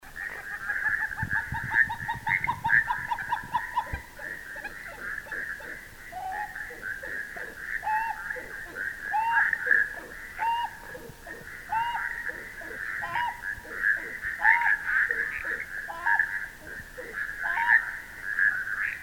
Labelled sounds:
Pied-billed Grebe (Podilymbus podiceps)
- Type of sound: alarm call
- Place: Tota, Boyacá, Colombia
- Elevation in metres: 3000
- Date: 2015-02-18 21:00